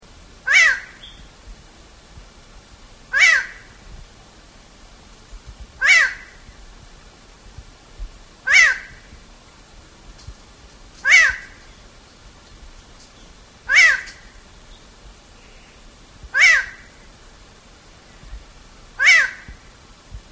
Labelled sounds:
Hooded Tinamou (Nothocercus nigrocapillus)
- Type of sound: song
- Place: Tunquini Biological Station, Cotapata NP, La Paz, Bolivia
- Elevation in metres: 1500
- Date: 1999-09-23 9:29
- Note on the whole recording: After playback. At ca. 1950 m. 1 call per 2.3 sec